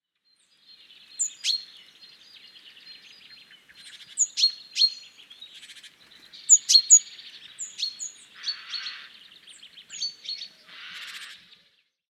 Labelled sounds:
Great Tit (Parus major)
- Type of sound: alarm call
- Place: Serranía de Ronda (near Ronda), Málaga, Andalucía, Spain
- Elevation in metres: 1300
- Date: 2016-03-24 08:00